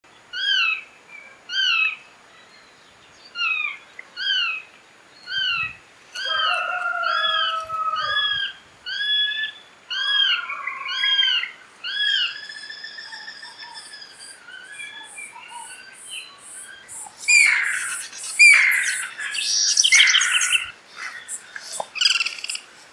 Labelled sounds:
Guira Cuckoo (Guira guira)
- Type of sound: song
- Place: Santa Rita do Novo Destino, Goiás, Chácara Jayrson, Brazil
- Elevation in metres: 500
- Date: 2018-09-23 8:50